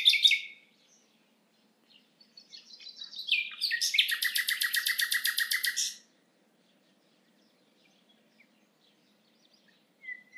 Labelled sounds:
Common Nightingale (Luscinia megarhynchos)
- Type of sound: song